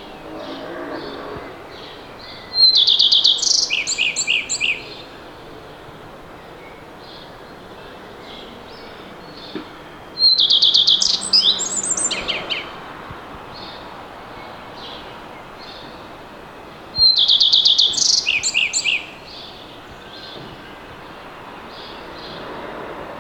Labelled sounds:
Common Redstart (Phoenicurus phoenicurus)
- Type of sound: song